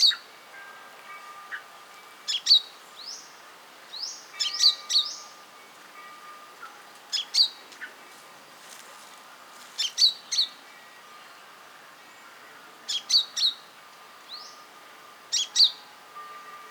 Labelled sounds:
Brown-throated Sunbird (Anthreptes malacensis)
- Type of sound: song